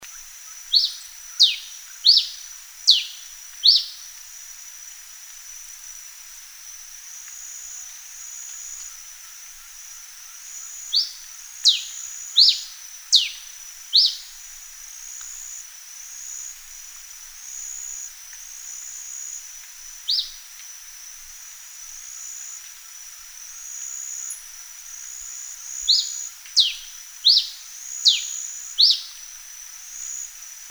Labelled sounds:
Grey Pileated Finch (Coryphospingus pileatus)
- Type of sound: canto
- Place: Área 3 - Consultoria Terracal, Guadalupe-PI, Piauí, Brazil
- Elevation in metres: 180
- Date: 2015-03-16 05:30